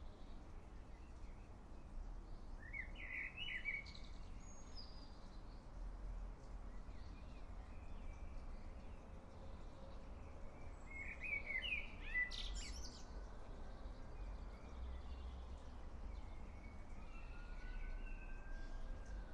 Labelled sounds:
Common Blackbird (Turdus merula)
- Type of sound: song